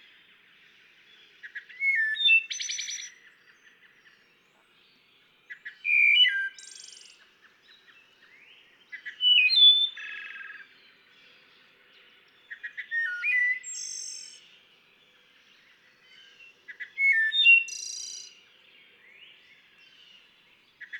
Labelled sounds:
Wood Thrush (Hylocichla mustelina)
- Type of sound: dawn song